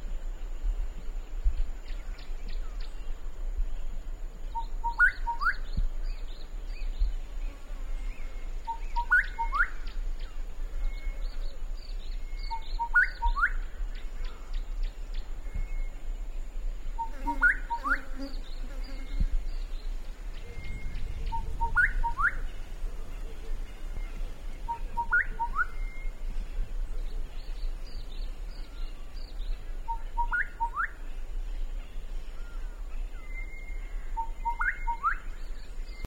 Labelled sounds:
Gorgeous Bushshrike (Telophorus viridis)
- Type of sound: song